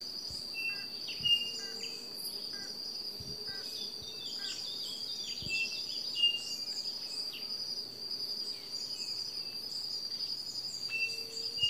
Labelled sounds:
Striped Cuckoo (Tapera naevia)
- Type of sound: call
- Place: Três Rios, Rio de Janeiro, Brazil
- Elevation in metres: 320
- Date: 2011-01-08 09:10